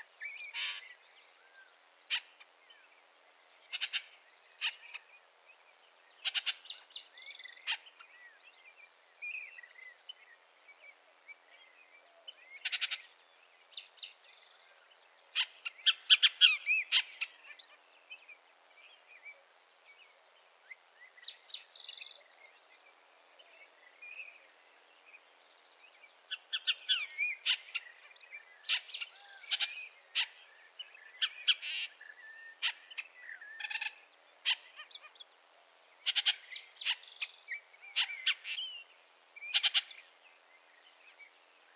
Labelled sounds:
Bullock's Oriole (Icterus bullockii)